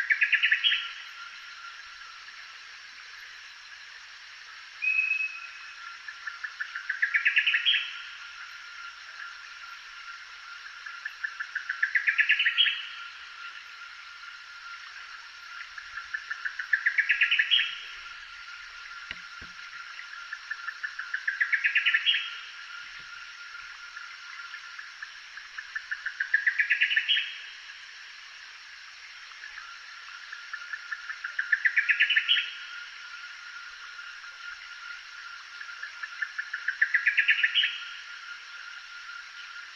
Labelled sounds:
Buff-collared Nightjar (Antrostomus ridgwayi)
- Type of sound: song